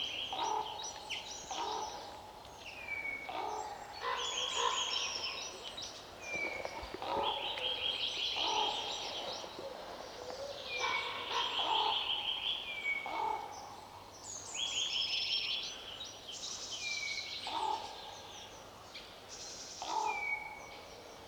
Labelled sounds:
Northern Raven (Corvus corax)